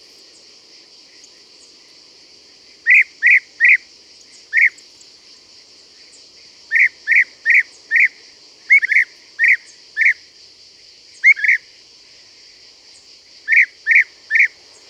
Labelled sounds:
European Bee-eater (Merops apiaster)